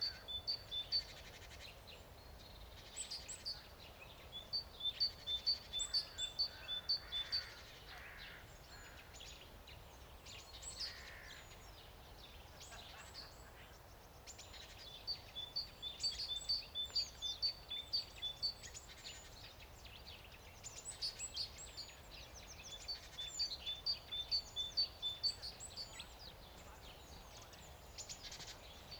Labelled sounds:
Great Tit (Parus major)
- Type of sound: call, song
- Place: Bratislava, Bratislava IV, Bratislavský kraj, Slovakia
- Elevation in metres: 140
- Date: 2023-02-22 10:00